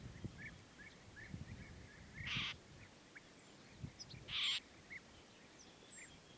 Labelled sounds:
Eurasian Hoopoe (Upupa epops)
- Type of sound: alarm call
- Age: adult
- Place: Jurilovca, Jurilovca, Tulcea, Romania
- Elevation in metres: 10
- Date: 2023-07-03 10:45
- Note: Small escarpment and dry pasture adjacent to small liman with reed beds. No edit. Very likely the same birds as on XC820517, XC820519